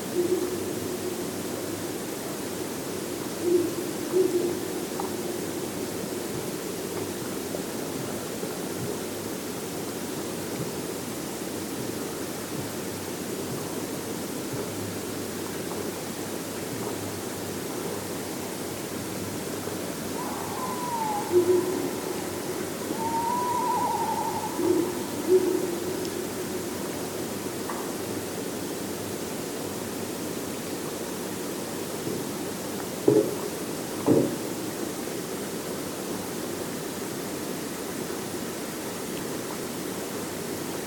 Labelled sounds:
Tawny Owl (Strix aluco)
- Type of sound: song